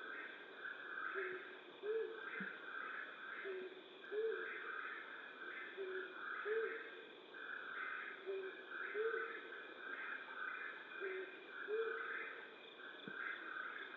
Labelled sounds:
Flammulated Owl (Psiloscops flammeolus)
- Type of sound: song